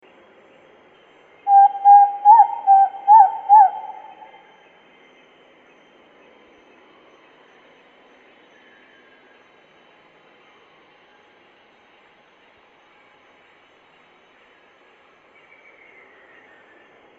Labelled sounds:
Spotted Antpitta (Hylopezus macularius)
- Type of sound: song
- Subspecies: macularius
- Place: Guyana Trail, Bolívar, Venezuela
- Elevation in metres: 170
- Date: 2009-03-25